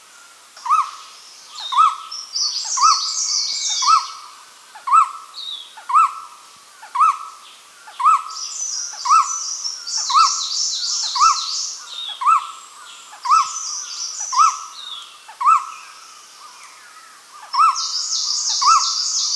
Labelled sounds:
Golden-throated Barbet (Psilopogon franklinii)
- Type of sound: song